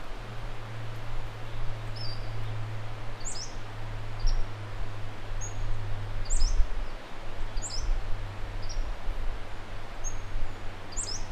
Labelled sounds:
Pacific-slope Flycatcher (Empidonax difficilis)
- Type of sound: song